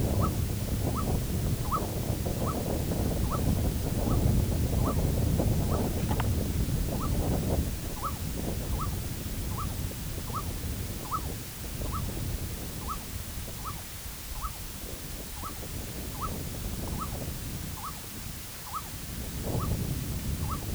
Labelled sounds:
Star-spotted Nightjar (Caprimulgus stellatus)
- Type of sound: song
- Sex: male
- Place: Kalacha, Maikona, Marsabit County, Kenya
- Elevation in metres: 380
- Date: 2022-05-03 21:00
- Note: This nightjar was singing spontaneously from the ground